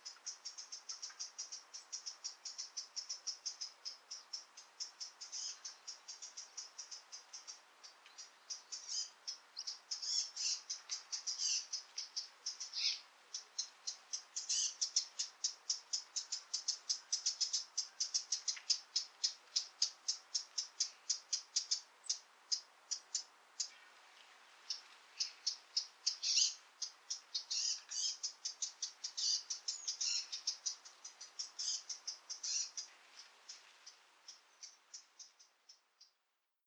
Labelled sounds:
Eurasian Blackcap (Sylvia atricapilla)
- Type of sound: alarm call